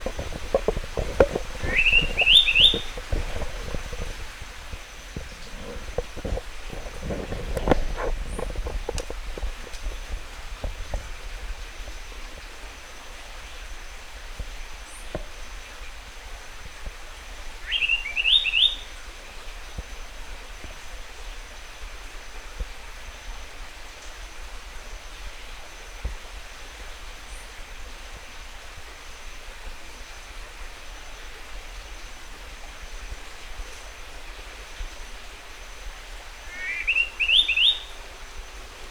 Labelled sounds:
Helmeted Manakin (Antilophia galeata)
- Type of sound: song
- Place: Fazenda Água Limpa, Brasilia, Distrito Federal, Brazil
- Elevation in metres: 1100
- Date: 2019-12-29 13:00